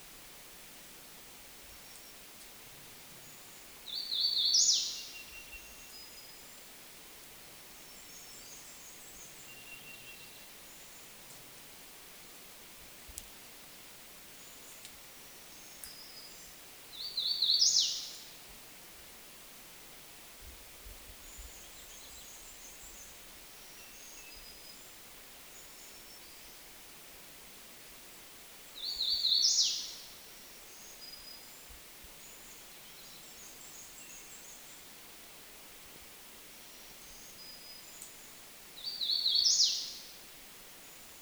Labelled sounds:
Hooded Warbler (Setophaga citrina)
- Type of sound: song